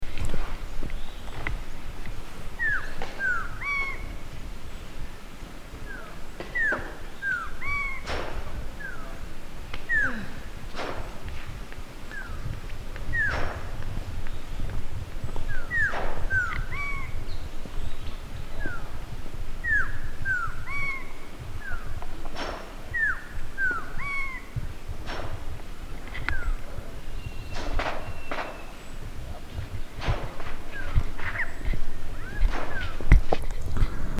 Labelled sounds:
Spot-winged Grosbeak (Mycerobas melanozanthos)
- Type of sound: call
- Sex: male
- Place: F-2 P-1, Chamoli, Uttarakhand, India
- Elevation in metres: 2700
- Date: 2015-04-12 16:00